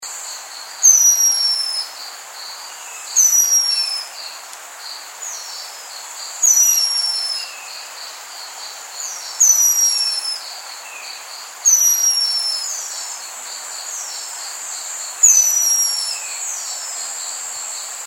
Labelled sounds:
White-whiskered Puffbird (Malacoptila panamensis)
- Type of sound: call
- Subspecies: poliopis
- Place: Ecuador Finca Cuatro Rios, San Miguel de Los Bancos, Pichincha, Ecuador
- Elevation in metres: 800
- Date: 2002-07-19 11:00